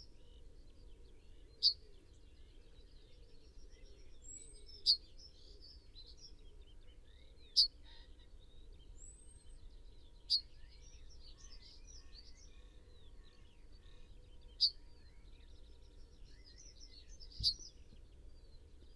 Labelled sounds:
Yellowhammer (Emberiza citrinella)
- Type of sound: call